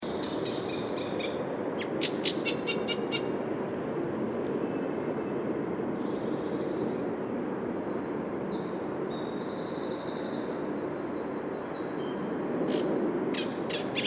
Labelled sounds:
Eurasian Reed Warbler (Acrocephalus scirpaceus)
- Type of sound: song
- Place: Great Britain (near London), Greater London, England, United Kingdom
- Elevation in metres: 0
- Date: 2016-06-24 05:00
- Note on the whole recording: singing for an hours in playground